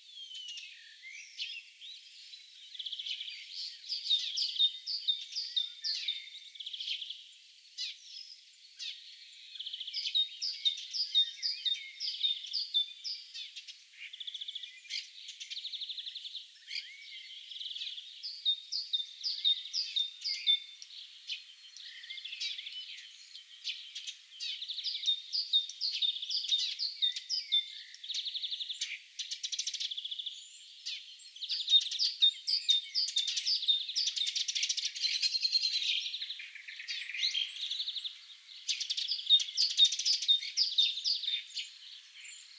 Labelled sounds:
Great Tit (Parus major)
- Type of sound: song